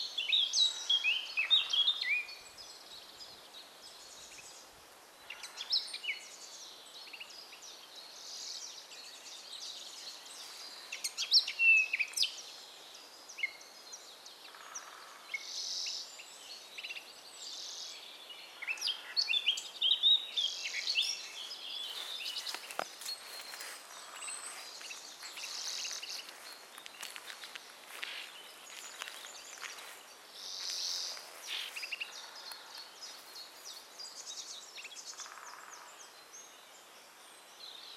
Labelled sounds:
Lesser Redpoll (Acanthis cabaret)